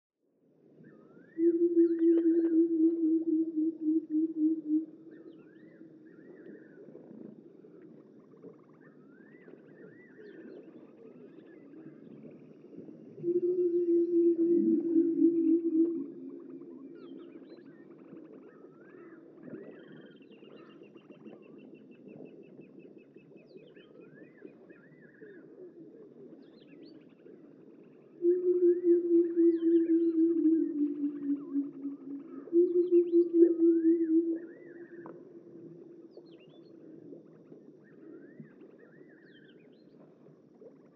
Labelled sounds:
Coppery-tailed Coucal (Centropus cupreicaudus)
- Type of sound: song
- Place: Kasanka National Park, Northern Province, Zambia
- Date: 2016-09-22 05:00